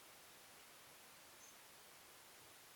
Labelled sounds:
Spotted Flycatcher (Muscicapa striata)
- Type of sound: nocturnal flight call
- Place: Wilhelminaoord, Westerveld, Drenthe, Netherlands
- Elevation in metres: 10
- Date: 2022-08-23 00:17